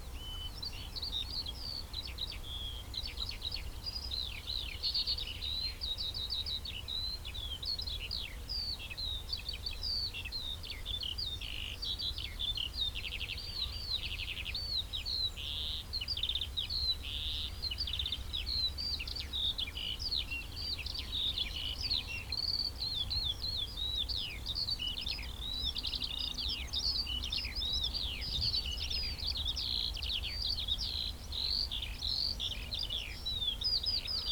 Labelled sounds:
Eurasian Skylark (Alauda arvensis)
- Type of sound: song